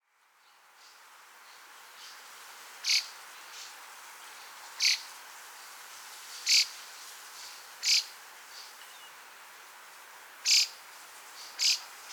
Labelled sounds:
Austral Thrush (Turdus falcklandii)
- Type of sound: alarm call
- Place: Parque San Borja, Santiago, Región Metropolitana, Chile
- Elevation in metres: 550
- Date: 2020-08-17 10:30
- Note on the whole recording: ZOOM0003 - Zorzal - Alarma.WAV